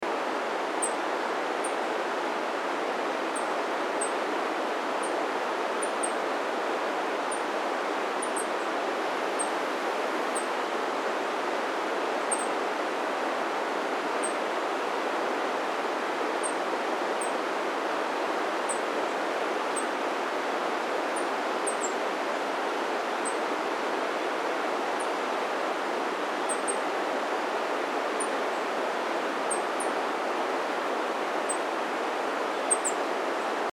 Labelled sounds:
Saffron-crowned Tanager (Tangara xanthocephala)
- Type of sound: call
- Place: Above San Antonio, Satipo, Junín, Peru
- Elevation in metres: 1500
- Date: 2013-10-04 08:43
- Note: One of two birds, calling. Highpass 250Hz, volume up